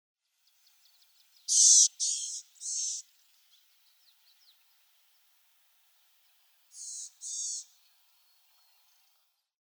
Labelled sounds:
California Gnatcatcher (Polioptila californica)
- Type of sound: call
- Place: Otay Lakes, San Diego Co., California, United States
- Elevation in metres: 140
- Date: 2013-03-29 07:56